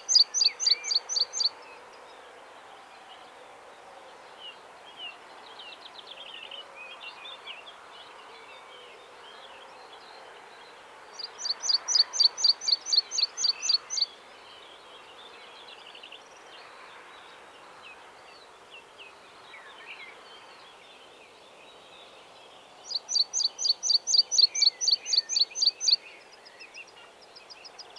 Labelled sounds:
Meadow Pipit (Anthus pratensis)
- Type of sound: song